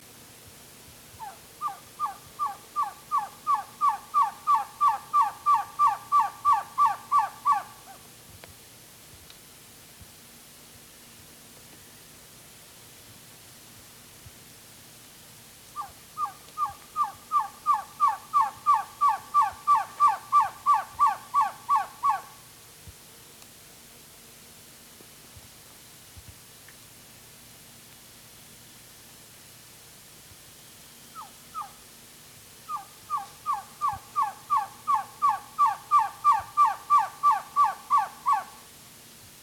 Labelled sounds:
Surucua Trogon (Trogon surrucura)
- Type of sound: song
- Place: Intervales National Park, Sao Paulo, Brazil
- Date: 2004-08-05 16:00
- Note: ID certainty 100%. (Archiv. tape 331 side B track 3 seq. A)